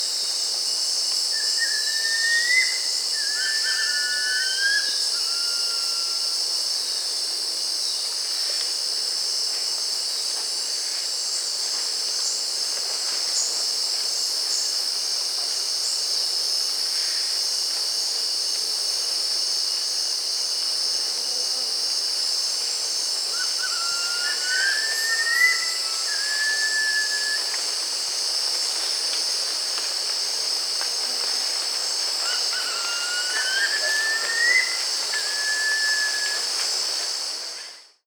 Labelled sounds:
Western Striolated Puffbird (Nystalus obamai)
- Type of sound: song
- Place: Reserva Natural Palmarí, Río Javarí, Amazonas, Brazil
- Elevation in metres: 80
- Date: 2020-09-23 11:00